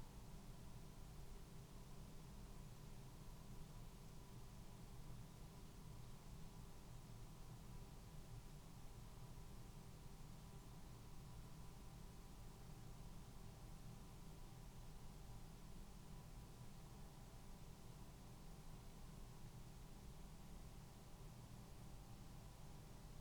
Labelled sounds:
Tawny Owl (Strix aluco)